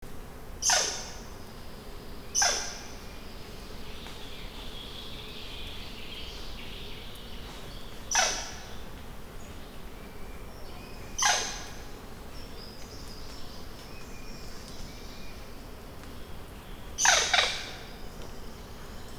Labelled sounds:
Blue Coua (Coua caerulea)
- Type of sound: call
- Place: Moramanga, Toamasina, Madagascar
- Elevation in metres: 950
- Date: 2010-11-19 07:00